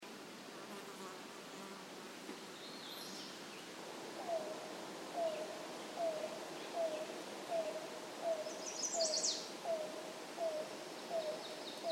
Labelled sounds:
Yellow-billed Cuckoo (Coccyzus americanus)
- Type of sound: song
- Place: Caroline (near Brooktondale), Tompkins County, New York, United States
- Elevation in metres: 460
- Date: 2020-06-14 09:00